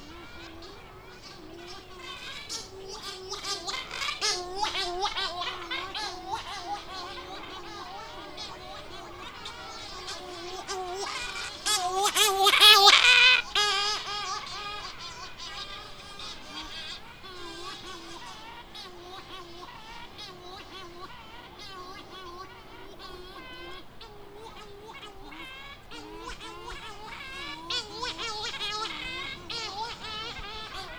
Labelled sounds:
Cory's Shearwater (Calonectris borealis)